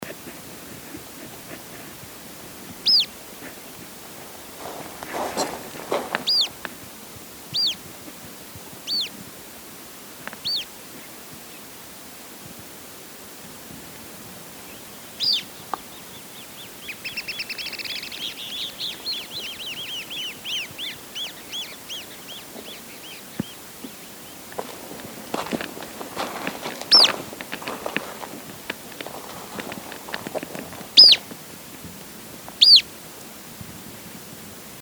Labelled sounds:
Puna Miner (Geositta punensis)
- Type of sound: call, song
- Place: Salta: Salar de Rincón, Argentina
- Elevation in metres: 3740
- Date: 2007-04-20 08:00
- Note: Edge of salt lake